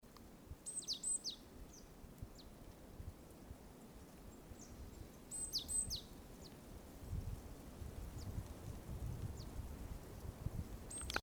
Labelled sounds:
Japanese Tit (Parus minor)
- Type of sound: song
- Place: Arkharinsky District, Amur Oblast, Russian Federation
- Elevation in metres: 300
- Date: 2019-03-01 14:00